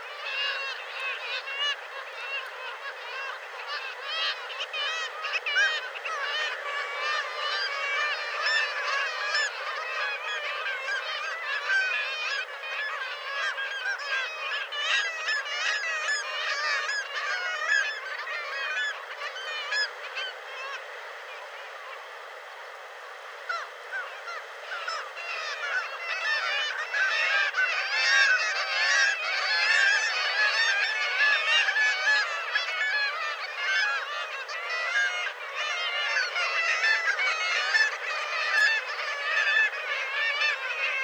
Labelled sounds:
Black-legged Kittiwake (Rissa tridactyla)
- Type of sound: call